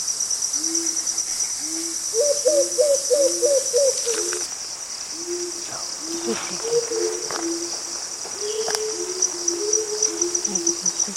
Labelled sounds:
Green-billed Coucal (Centropus chlororhynchos)
- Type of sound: call
- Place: Sinharaja Forest Reserve, Sri Lanka
- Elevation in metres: 650
- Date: 2014-12-16 08:30